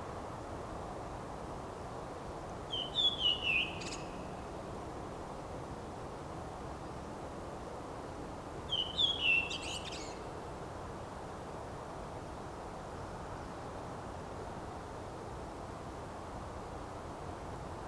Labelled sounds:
Redwing (Turdus iliacus)
- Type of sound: song